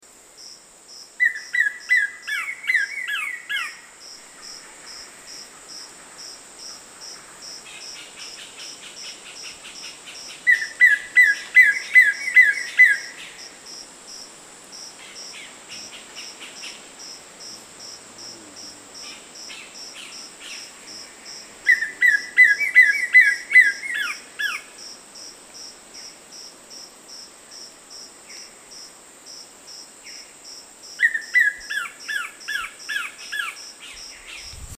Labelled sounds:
Goeldi's Antbird (Percnostola goeldii)
- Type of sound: strange song
- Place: Manu Wildlife Center, Peru
- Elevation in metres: 250